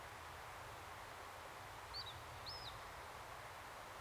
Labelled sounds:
Wood Sandpiper (Tringa glareola)
- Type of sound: call, flight call, nocturnal flight call
- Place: Arrondissement de Saint-Dizier (near Voillecomte), Haute-Marne, Grand Est, France
- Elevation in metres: 150
- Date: 2024-03-16 21:28
- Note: Le premier cri est comparable aux enregistrement consultés sur XC mais le second est différent (cri peu fréquent ou autre espèce ?)